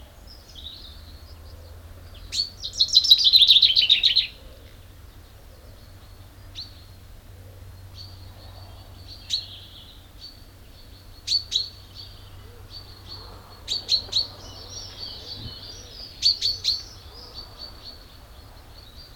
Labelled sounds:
Common Chaffinch (Fringilla coelebs)